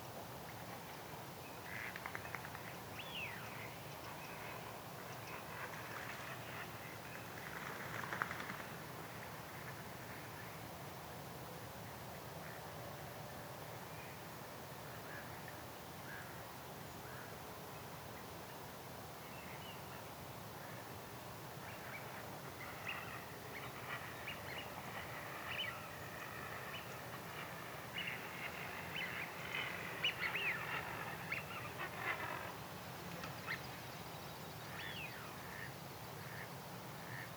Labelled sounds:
Eurasian Wigeon (Mareca penelope)
- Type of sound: call, flight call
- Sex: female, male
- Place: Bratislava, Bratislava IV, Bratislava Region, Slovakia
- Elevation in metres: 140
- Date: 2023-01-14 11:00
- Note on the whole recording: the Morava river, clear sky, no wind, +9 degrees Celsius, high-passed, a flock flew over the river after attack of the White-tailed eagle